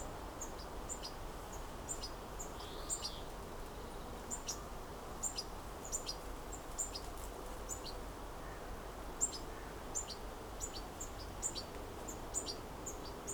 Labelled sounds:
European Goldfinch (Carduelis carduelis)